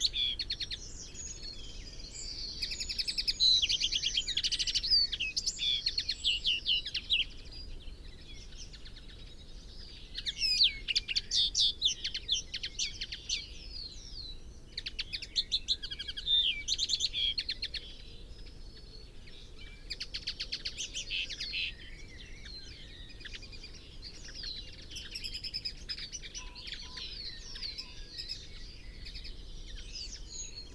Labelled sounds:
Common Linnet (Linaria cannabina)